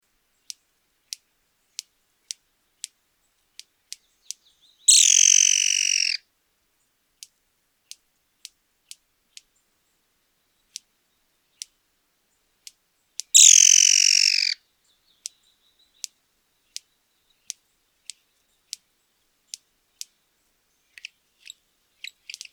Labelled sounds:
Rufous-headed Pygmy Tyrant (Pseudotriccus ruficeps)
- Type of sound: song
- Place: Acanama, Loja, Ecuador
- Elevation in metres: 3000
- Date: 2013-02-02 12:40
- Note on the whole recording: songs and bill snaps from a bird not far off the ground in dense roadside growth in temperate forest, in response to playback